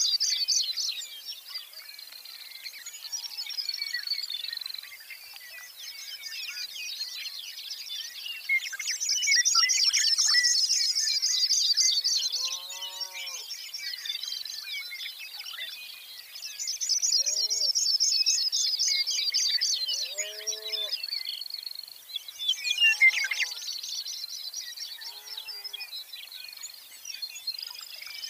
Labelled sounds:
Sprague's Pipit (Anthus spragueii)
- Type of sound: flight song